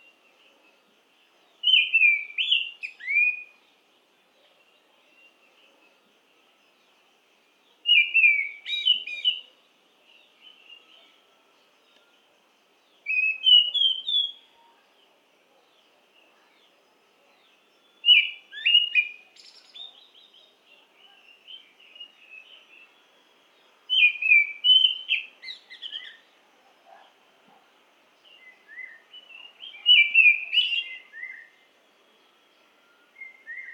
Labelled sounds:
Grey-winged Blackbird (Turdus boulboul)
- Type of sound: song